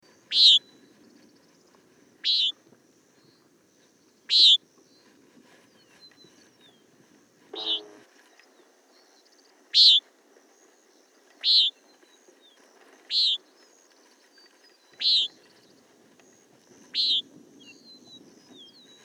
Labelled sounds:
Common Nighthawk (Chordeiles minor)
- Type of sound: call
- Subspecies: minor
- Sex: male
- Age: adult
- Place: Rosalia, North of, Butler County, Kansas, United States
- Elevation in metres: 460
- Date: 2023-05-23 17:47
- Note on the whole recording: interval altered at 1:21 to remove a partial annotation and passing vehicle; windy afternoon; the booms targeted at a small area, presumably above the nest and mate